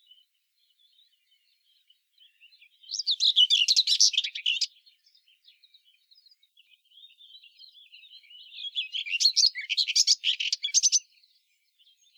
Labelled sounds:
Common Whitethroat (Curruca communis)
- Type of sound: song